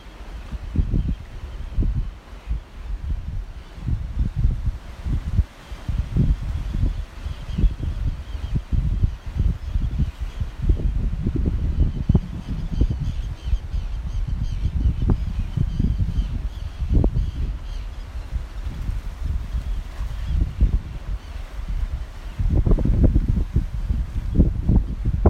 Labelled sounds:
Common Tern (Sterna hirundo)
- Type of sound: flight call